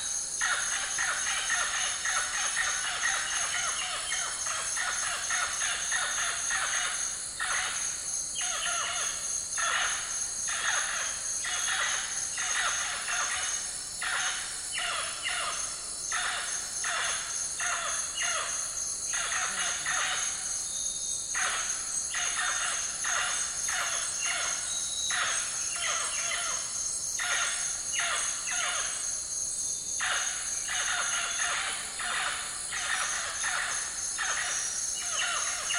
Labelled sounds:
Southern Mealy Amazon (Amazona farinosa)